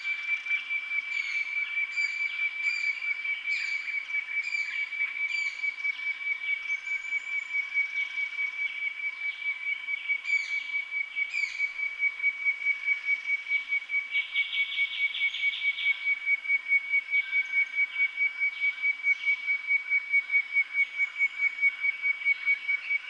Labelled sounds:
Olive-green Camaroptera (Camaroptera chloronota)